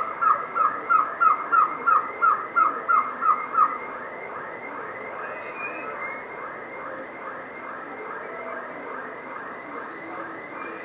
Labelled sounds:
Gartered Trogon (Trogon caligatus)
- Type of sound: song